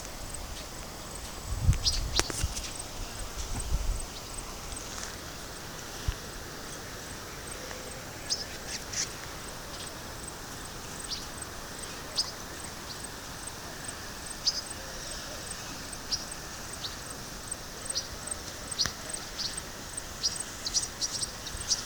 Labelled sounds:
Ethiopian Swallow (Hirundo aethiopica)
- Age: adult
- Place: Mairi (near Maiduguri), Jere, Borno, Nigeria
- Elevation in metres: 320
- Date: 2020-10-28 10:30